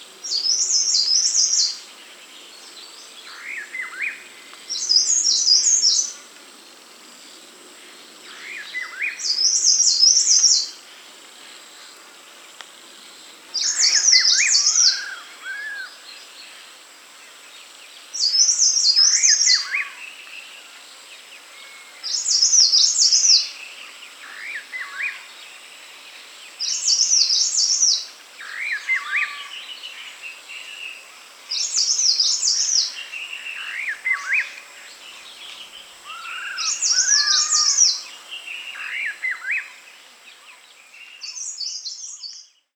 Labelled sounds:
Davison's Leaf Warbler (Phylloscopus intensior)
- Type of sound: song